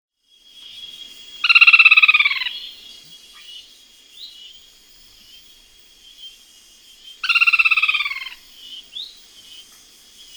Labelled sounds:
Chestnut-crowned Foliage-gleaner (Automolus rufipileatus)
- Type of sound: song
- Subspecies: rufipileatus
- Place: Brazil Cristalino Jungle Lodge, MT, Brazil
- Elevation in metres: 200
- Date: 2011-08-24 18:05